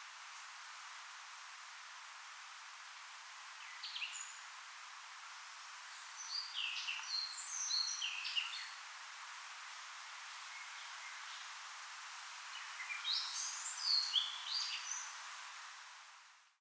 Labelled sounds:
Mountain Thornbill (Acanthiza katherina)
- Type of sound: song